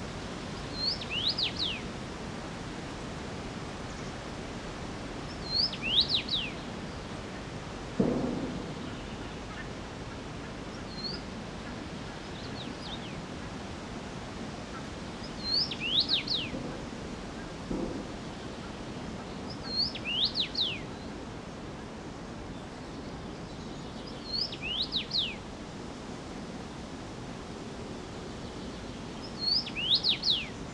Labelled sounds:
Common Rosefinch (Carpodacus erythrinus)